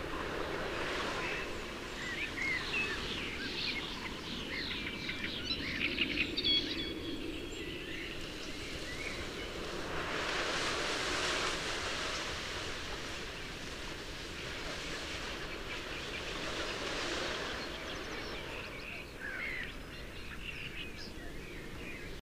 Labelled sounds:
Common Starling (Sturnus vulgaris)
- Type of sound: sound of wings
- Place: Reserve Big Weatherfishes - view tower (Rezerwat Piskory - wieża widokowa), Poland
- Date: 2012-05-29 19:50
- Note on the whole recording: sound of wings and calls about 120, 20, 30, 50, 60 birds scared by Sparrowhawks flying to the roost